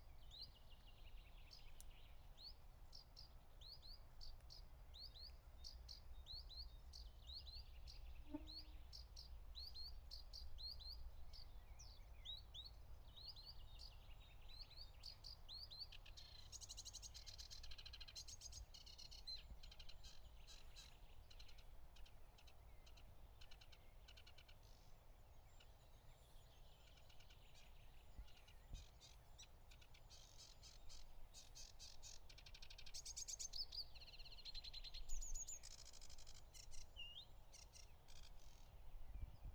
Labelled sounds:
Sedge Warbler (Acrocephalus schoenobaenus)
- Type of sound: song